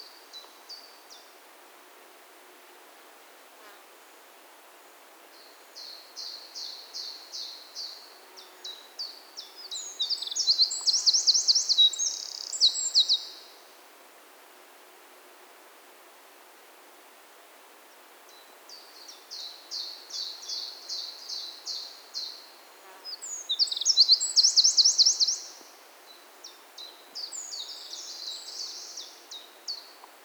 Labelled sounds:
Eurasian Wren (Troglodytes troglodytes)
- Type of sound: song